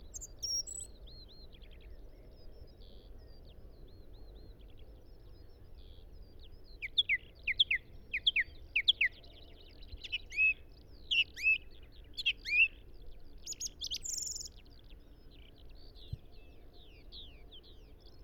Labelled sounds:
Song Thrush (Turdus philomelos)
- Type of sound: song